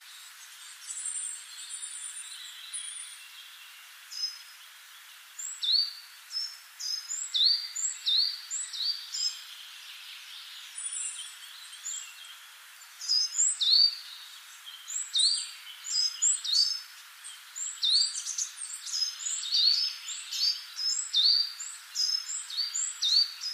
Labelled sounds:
Coal Tit (Periparus ater)
- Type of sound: call
- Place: Siebentischwald, Augsburg, Bavarian Swabia, Bavaria, Germany
- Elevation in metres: 500
- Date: 2014-05-21 08:30
- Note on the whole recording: family of Coal Tit !! - sound was trapped - in mixed forest